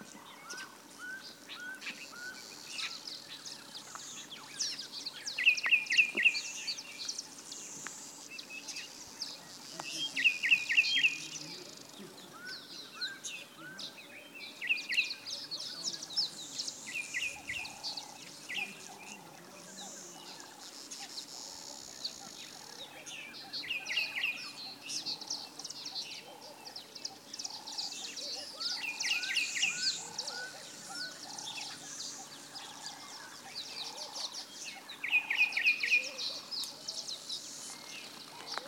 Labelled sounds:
Kalahari Scrub Robin (Cercotrichas paena)
- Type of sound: song